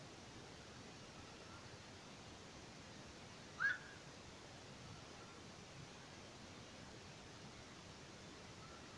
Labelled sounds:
Black-crowned Night Heron (Nycticorax nycticorax)
- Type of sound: nocturnal flight call
- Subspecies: nycticorax
- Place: Cuenca Alta del Manzanares (near Soto del Real), Madrid, Comunidad de Madrid, Spain
- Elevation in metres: 950
- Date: 2020-04-30 04:00